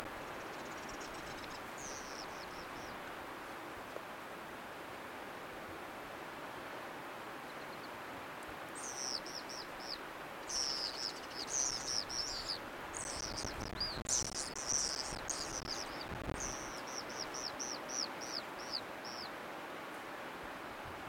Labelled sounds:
Cape Verde Swift (Apus alexandri)
- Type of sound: song
- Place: Praia, Praia, Cape Verde
- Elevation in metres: 40
- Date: 2022-04-16 17:00